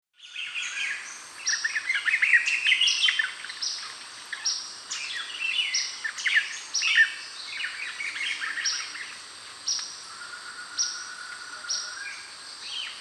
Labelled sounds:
Scarlet-rumped Cacique (Cacicus microrhynchus)
- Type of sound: call
- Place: La Selva biological station, Heredia, Costa Rica
- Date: 2010-03-14 09:05
- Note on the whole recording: (Background: Western Slaty Antshrike, Stripe-breasted Wren)